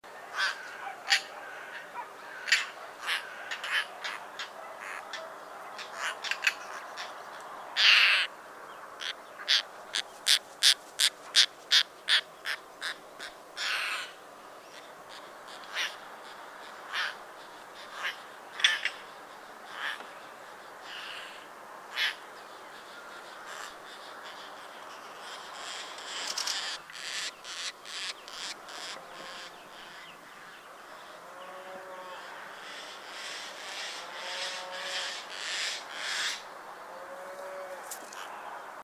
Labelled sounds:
European Roller (Coracias garrulus)
- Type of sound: call, flight call, song
- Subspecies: garrulus
- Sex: male
- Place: Poland
- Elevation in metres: 100
- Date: 2014-07-20 5:00
- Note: Call in aerial display - both phases. Starting from the tree with regular level phase ending with diving "roller" phase / " lapwing-like display" phase. On the "front stage" 5 perching and calling birds. Displaying male starting and can be heard in most of time in the background rising up, levelling, diving, ("Lapwing" phase) and sitting on the branch ageing